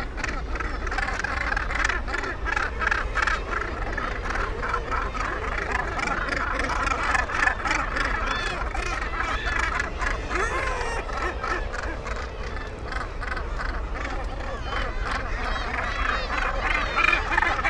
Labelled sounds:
Northern Gannet (Morus bassanus)
- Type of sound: call